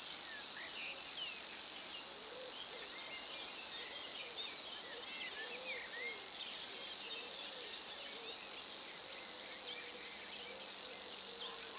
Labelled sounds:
Savi's Warbler (Locustella luscinioides)